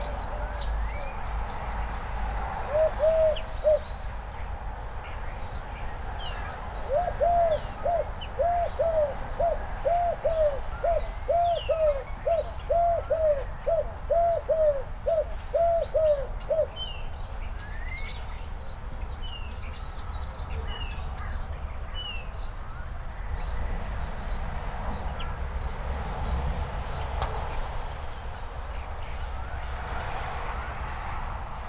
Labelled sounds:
Eurasian Collared Dove (Streptopelia decaocto)
- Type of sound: call, flight call, song, wing beats
- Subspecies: decaocto
- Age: adult
- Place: Ryedale District, (near Helperthorpe), North Yorkshire, England, United Kingdom
- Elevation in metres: 80
- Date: 2020-01-10 08:01
- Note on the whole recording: Collared dove song ... SASS ... not filtered ... background noise